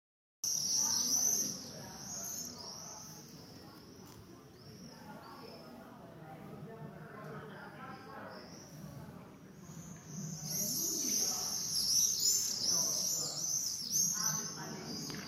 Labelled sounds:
Common Swift (Apus apus)
- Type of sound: call
- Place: Arezzo, Provincia di Arezzo, Toscana, Italy
- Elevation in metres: 260
- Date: 2022-06-13 10:00